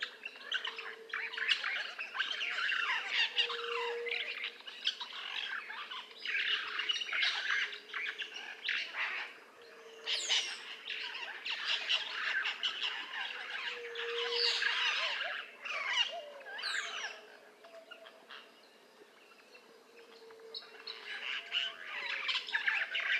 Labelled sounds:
White-fronted Amazon (Amazona albifrons)
- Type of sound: call